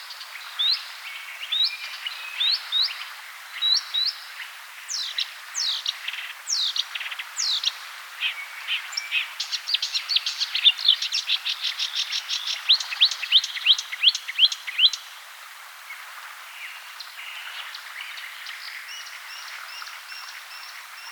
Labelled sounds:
Marsh Warbler (Acrocephalus palustris)
- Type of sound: song